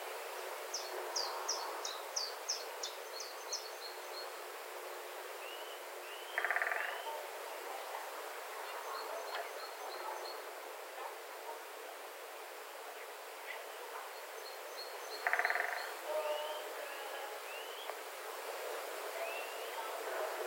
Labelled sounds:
Great Spotted Woodpecker (Dendrocopos major)
- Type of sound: drumming